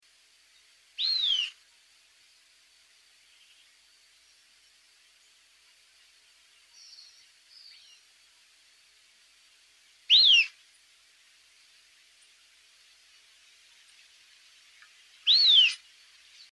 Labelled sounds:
Long-tailed Tyrant (Colonia colonus)
- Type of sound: alarm call, call
- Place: Sertão do Cantagalo, Angra dos Reis, RJ, Brazil
- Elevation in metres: 130
- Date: 2021-07-16 07:54